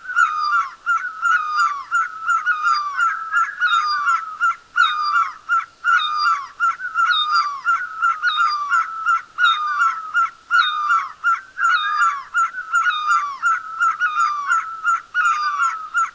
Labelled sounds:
Great Barbet (Psilopogon virens)
- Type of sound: song